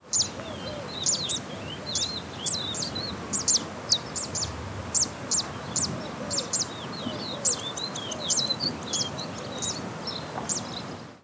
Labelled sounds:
Zitting Cisticola (Cisticola juncidis)
- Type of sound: flight call
- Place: Luz de Tavira, Tavira, Faro, Portugal
- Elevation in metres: 0
- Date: 2022-02-11 11:37